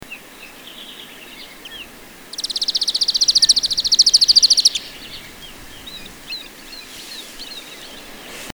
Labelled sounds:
Long-tailed Cinclodes (Cinclodes pabsti)
- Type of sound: flight call
- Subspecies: espinhacensis
- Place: Santana do Riacho, Minas Gerais, Brazil
- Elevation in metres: 1100
- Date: 2016-10-02 11:00